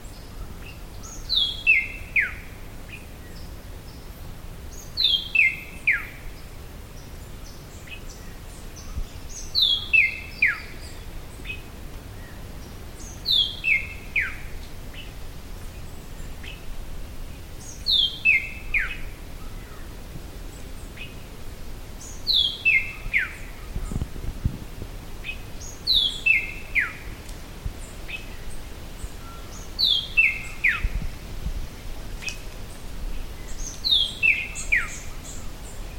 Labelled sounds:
Long-billed Wren (Cantorchilus longirostris)
- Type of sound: song
- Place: Ilhabela, São Paulo, Brazil
- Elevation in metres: 190
- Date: 2012-09-08 10:00